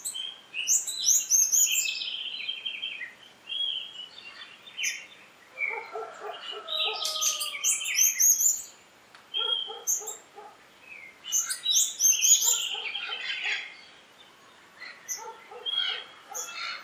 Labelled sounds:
Crowned Slaty Flycatcher (Griseotyrannus aurantioatrocristatus)
- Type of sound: song